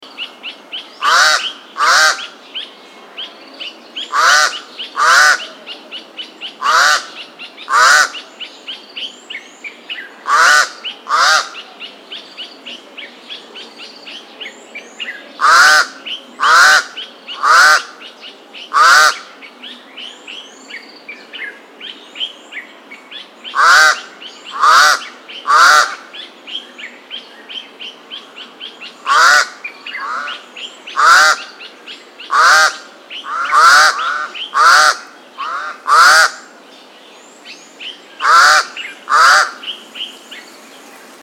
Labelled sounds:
Pied Crow (Corvus albus)
- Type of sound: call
- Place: Lilongwe, Central Region, Area 3, Malawi
- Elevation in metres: 1100
- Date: 2015-11-25 05:35
- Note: Same individual as XC297934, XC297935